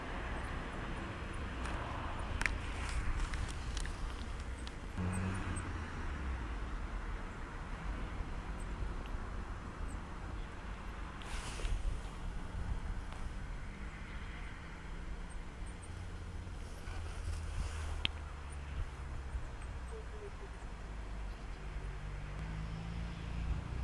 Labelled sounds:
Goldcrest (Regulus regulus)
- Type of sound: call
- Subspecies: regulus
- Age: adult
- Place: Kowalski Leszek. Usługi transportowe (near Kęty), Powiat oświęcimski, Małopolskie, Poland
- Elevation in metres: 280
- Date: 2022-01-15 15:15
- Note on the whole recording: 2 wintering birds in a Picea tree, were very close to me